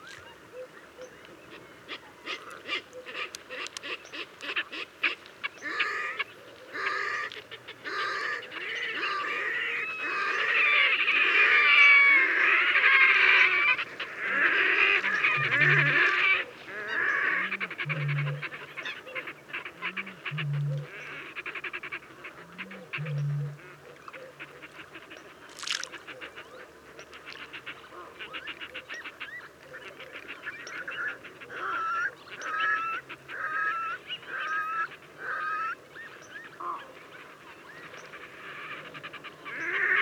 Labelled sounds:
Red-necked Grebe (Podiceps grisegena)
- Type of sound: call, song
- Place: Zvejsola, Nagļi Parish, Rēzekne Municipality, Latvia
- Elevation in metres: 90
- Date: 2008-04-28 22:04